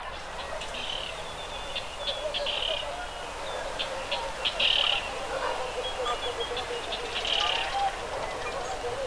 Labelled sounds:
Aztec Rail (Rallus tenuirostris)
- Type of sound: call
- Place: Almoloya marshes, México, Mexico
- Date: 2003-04-18 18:30
- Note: ID certainty 80%. (Archiv. tape 169 side B track 16 seq. B)